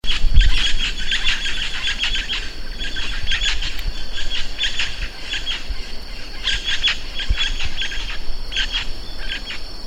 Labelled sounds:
Scaly-headed Parrot (Pionus maximiliani)
- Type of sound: song
- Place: Estação Ecológica Mata Preta, Abelardo Luz, Santa Catarina, Brazil
- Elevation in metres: 950
- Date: 2014-02-03 09:00